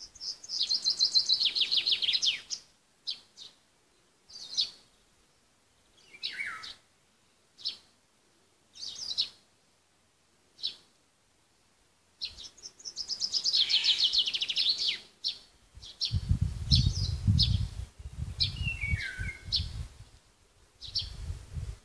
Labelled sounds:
Eurasian Golden Oriole (Oriolus oriolus)